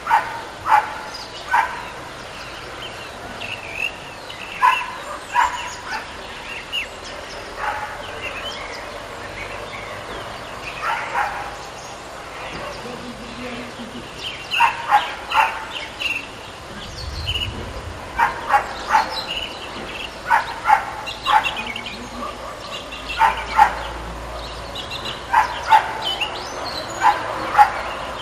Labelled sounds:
Song Thrush (Turdus philomelos)
- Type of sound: song